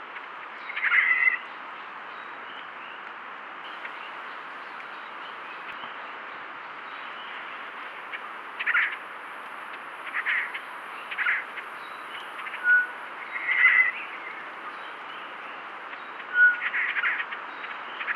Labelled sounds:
Woodward's Batis (Batis fratrum)
- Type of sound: song
- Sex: male
- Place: Cape Vidal, Isimangaliso Wetland Park, South Africa
- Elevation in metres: 60
- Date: 2019-11-08 13:43